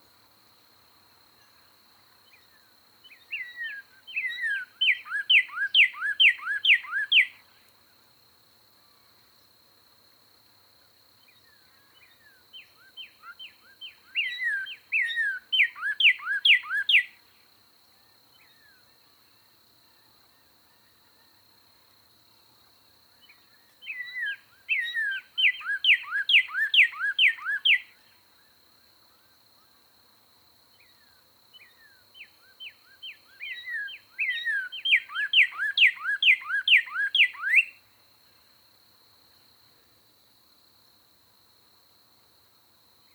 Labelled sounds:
Northern Cardinal (Cardinalis cardinalis)